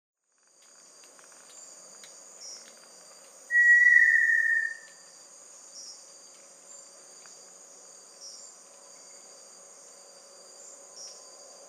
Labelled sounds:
Little Tinamou (Crypturellus soui)
- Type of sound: song
- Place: Rio Branco, Acre, Brazil
- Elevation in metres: 200
- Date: 2013-07-11 16:00